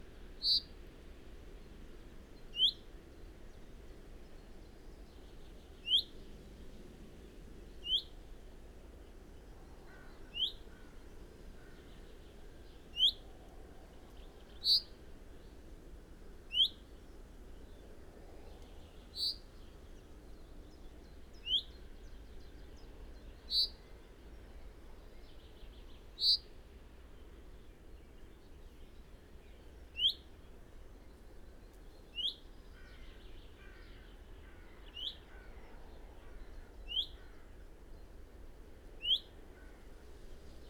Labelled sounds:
Common Chaffinch (Fringilla coelebs)
- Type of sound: call
- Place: Sedgemoor, Somerset, England, United Kingdom
- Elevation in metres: 0
- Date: 2017-05-12 12:21